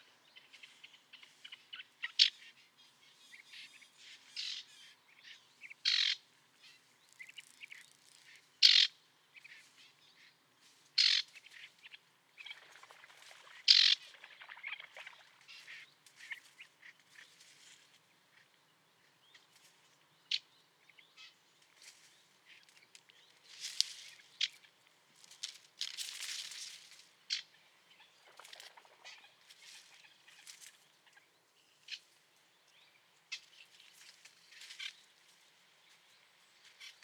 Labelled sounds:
Eurasian Reed Warbler (Acrocephalus scirpaceus)
- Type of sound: alarm call, call, various calls
- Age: juvenile
- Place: Les Bréviaires, Yvelines, Île-de-France, France
- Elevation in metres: 170
- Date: 2019-08-03 06:30